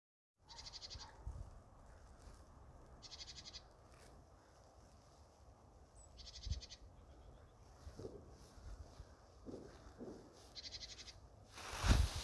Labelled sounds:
Great Tit (Parus major)
- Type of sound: call
- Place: Garden, Poland
- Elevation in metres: 128
- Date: 2022-04-01 17:30
- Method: in the hand
- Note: I heard this bird in a garden in bushes. It was a windy afternoon